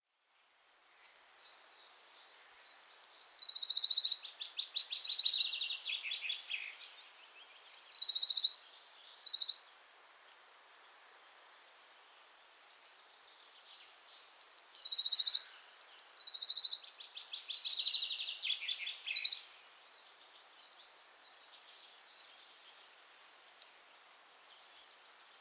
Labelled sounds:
Eurasian Blue Tit (Cyanistes caeruleus)
- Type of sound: song
- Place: Suureranna küla (near Suureranna), Hiiumaa vald, Hiiu maakond, Estonia
- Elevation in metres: 10
- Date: 2021-05-10 12:00